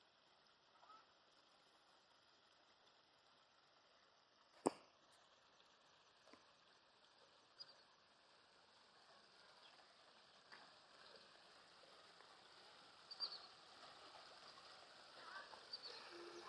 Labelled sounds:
Ruddy Shelduck (Tadorna ferruginea)
- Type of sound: call